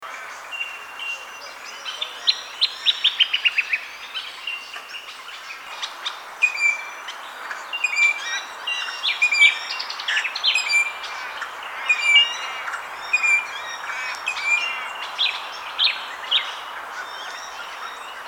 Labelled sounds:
Yellow-faced Honeyeater (Caligavis chrysops)
- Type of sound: song
- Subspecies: chrysops
- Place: Yea Wetlands, Victoria, Australia
- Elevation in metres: 170
- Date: 2015-10-13 12:29
- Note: song at start